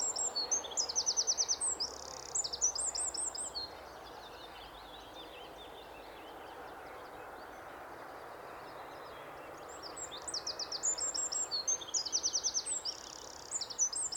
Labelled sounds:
Eurasian Wren (Troglodytes troglodytes)